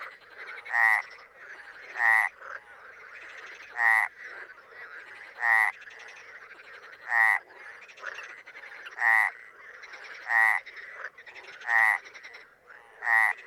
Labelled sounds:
Mediterranean Tree Frog (Hyla meridionalis)
- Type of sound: advertisement call